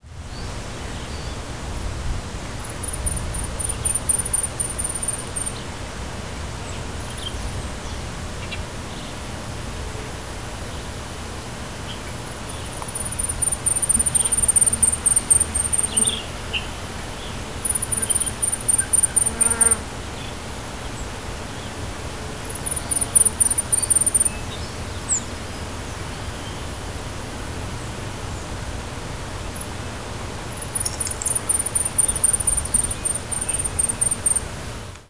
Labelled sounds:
Gilded Sapphire (Hylocharis chrysura)
- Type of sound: song
- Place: Itirapina, Itirapina, São Paulo, Brazil
- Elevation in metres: 600
- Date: 2019-09-15 09:41